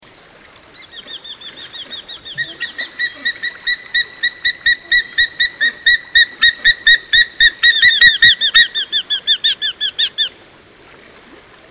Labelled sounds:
Eurasian Hobby (Falco subbuteo)
- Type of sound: call
- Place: Kallerö, Östhammar, Uppland, Sweden
- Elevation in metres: 10
- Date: 2014-07-20 04:00